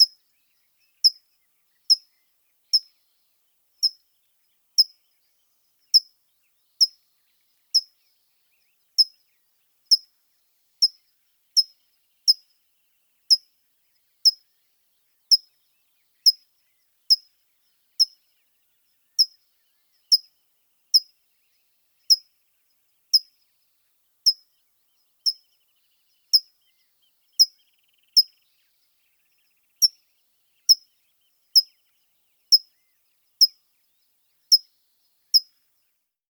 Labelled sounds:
California Towhee (Melozone crissalis)
- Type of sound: call